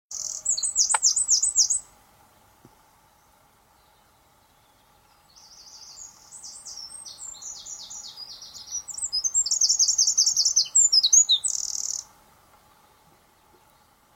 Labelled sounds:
Eurasian Wren (Troglodytes troglodytes)
- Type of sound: song
- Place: Buseto Palizzolo, Trapani, Sicilia, Italy
- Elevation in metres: 420
- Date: 2013-04-13 09:30